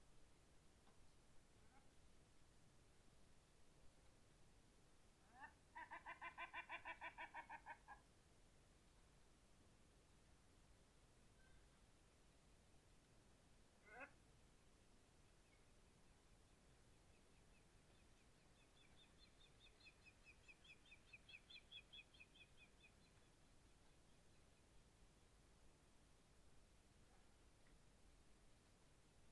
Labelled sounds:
Common Shelduck (Tadorna tadorna)
- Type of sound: nocturnal flight call
- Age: adult, uncertain
- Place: Great Britain (near Knaresborough), North Yorkshire, England, United Kingdom
- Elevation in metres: 60
- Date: 2020-05-03 01:30
- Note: sounds like a duck? Mallard but fast repetition, and what sounds like a flurry of wings a little further in the recording Help